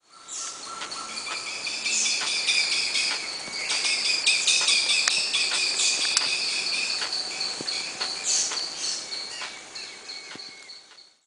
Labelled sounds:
Blue-bellied Parrot (Triclaria malachitacea)
- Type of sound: song
- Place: Parque estadual do Jurupará, Brazil
- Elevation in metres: 550
- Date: 2011-05-22 08:33